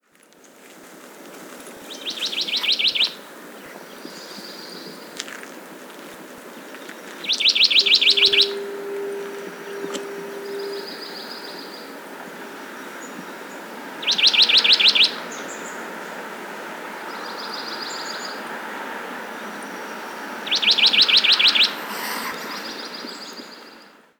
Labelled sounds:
Oak Titmouse (Baeolophus inornatus)
- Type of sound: song
- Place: Morro Coast Audubon Society Sweet Springs Nature Preserve (near Baywood-Los Osos), San Luis Obispo County, California, United States
- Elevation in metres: 0
- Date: 2022-03-13 17:02